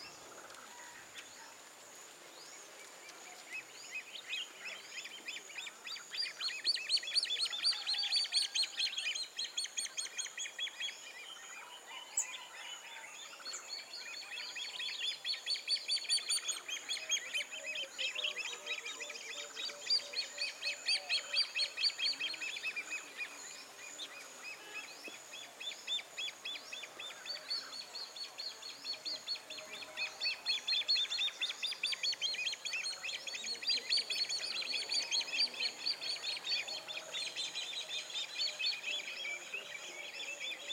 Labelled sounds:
African Pied Hornbill (Lophoceros fasciatus)
- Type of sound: song